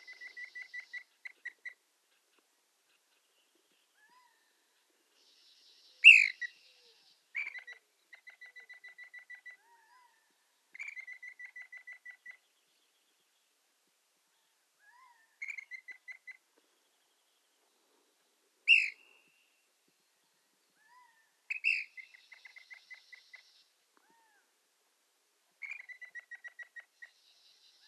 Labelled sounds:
Ash-throated Flycatcher (Myiarchus cinerascens)